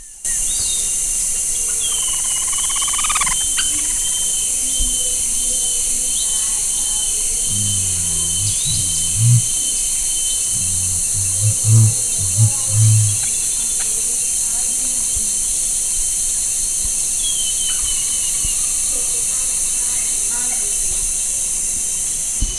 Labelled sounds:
Sepia-capped Flycatcher (Leptopogon amaurocephalus)
- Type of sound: flight call, song
- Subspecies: diversus
- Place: RNA El Paujil, Serrania de las Quinchas, Santander, Colombia., Colombia
- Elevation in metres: 200
- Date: 2021-08-04 06:00